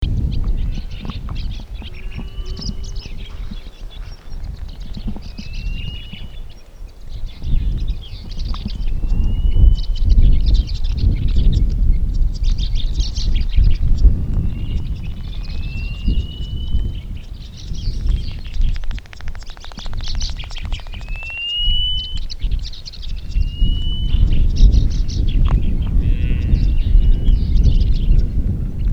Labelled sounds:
Melodious Lark (Mirafra cheniana)
- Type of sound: call, flight call, imitation, song, mimicry/imitation
- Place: Welgevonden, DWD gravel road, Bloemfontein, Free State, South Africa
- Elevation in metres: 1500
- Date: 2020-11-01 08:30